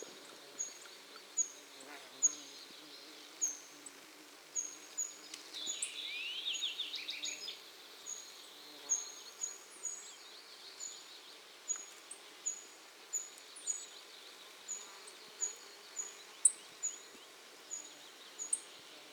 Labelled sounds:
Olive-backed Pipit (Anthus hodgsoni)
- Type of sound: alarm call
- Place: Kabansk, Kabansky District, Buryatiya Republits, Russian Federation
- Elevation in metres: 460
- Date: 2019-06-21 05:00